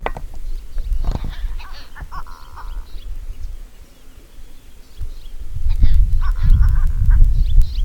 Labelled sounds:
Yellow-throated Sandgrouse (Pterocles gutturalis)
- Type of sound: flight call
- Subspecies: gutturalis
- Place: Chaneng, South Africa
- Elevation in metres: 1400
- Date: 2009-09-14 10:20
- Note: Coming in to drink